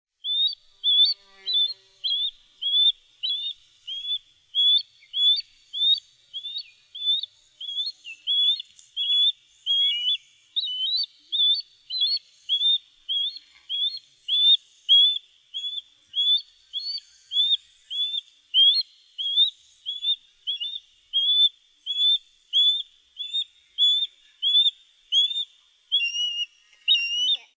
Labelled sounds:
Western Osprey (Pandion haliaetus)
- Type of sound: call, flight call, song
- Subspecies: haliaetus
- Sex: male
- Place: Gmina Mrągowo (near Mrągowo), mrągowski, warmińsko-mazurskie, Poland
- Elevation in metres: 130
- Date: 2014-08-10 13:00
- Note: I bird in the "waving" flight